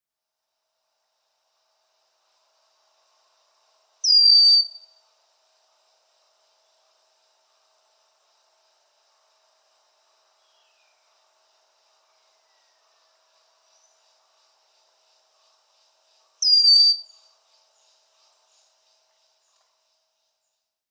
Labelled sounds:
Blue Whistling Thrush (Myophonus caeruleus)
- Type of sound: call
- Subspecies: dichrorhynchus
- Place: Fraser's Hill (Bishop Trail), Pahang, Malaysia
- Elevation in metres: 1300
- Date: 2023-05-11 09:30